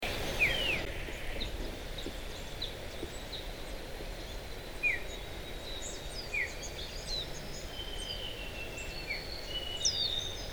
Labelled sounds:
White-cheeked Bullfinch (Pyrrhula leucogenis)
- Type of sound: call
- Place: Mount Kitanglad, Mindanao, Philippines
- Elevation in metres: 2500
- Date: 2001-02-12 11:01